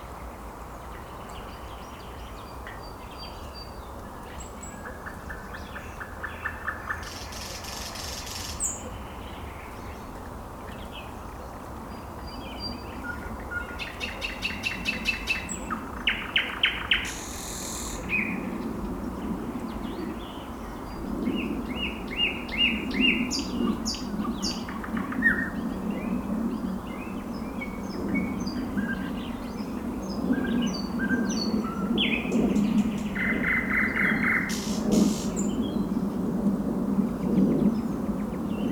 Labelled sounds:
Thrush Nightingale (Luscinia luscinia)
- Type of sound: song